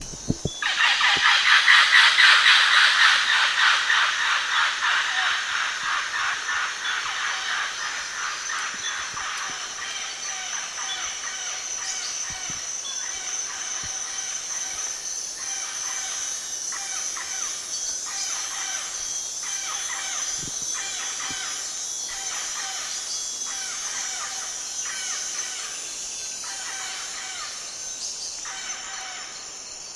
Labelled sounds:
Southern Mealy Amazon (Amazona farinosa)
- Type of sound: alarm call, flight call
- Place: Regina, Rivière de la Manaré, French Guiana
- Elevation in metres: 50
- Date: 2019-04-20 07:30